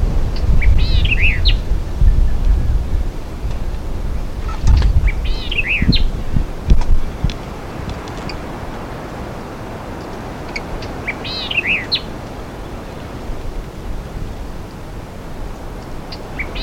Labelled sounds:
White-eyed Vireo (Vireo griseus)
- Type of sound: song